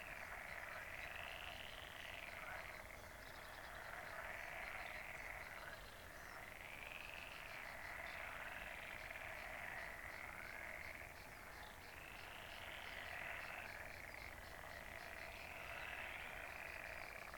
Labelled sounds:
Baillon's Crake (Zapornia pusilla)
- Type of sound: song